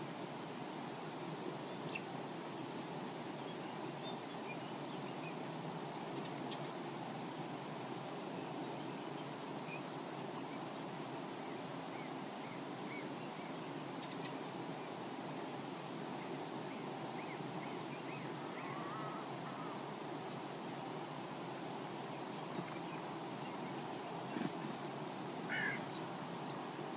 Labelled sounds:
Eurasian Tree Sparrow (Passer montanus)